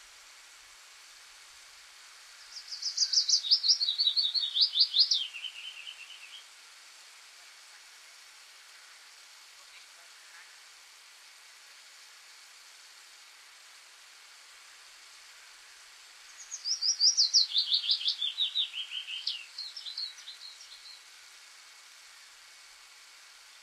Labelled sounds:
Willow Warbler (Phylloscopus trochilus)
- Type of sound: song